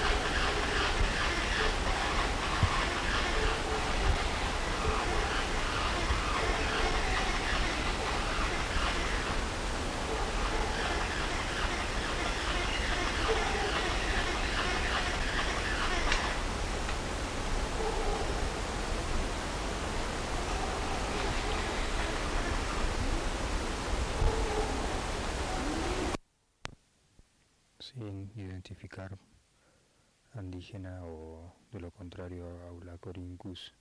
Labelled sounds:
Sickle-winged Guan (Chamaepetes goudotii)